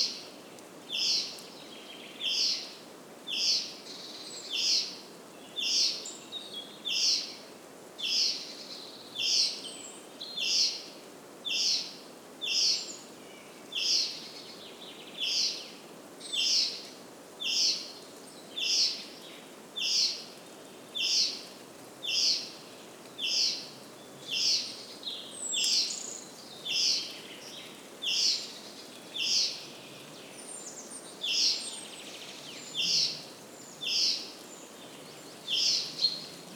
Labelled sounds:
Common Chaffinch (Fringilla coelebs)
- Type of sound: call